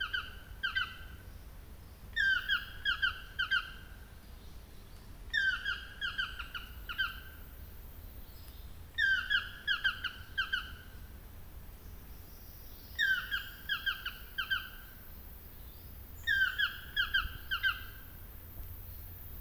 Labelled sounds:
Yellow-throated Toucan (Ramphastos ambiguus)
- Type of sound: song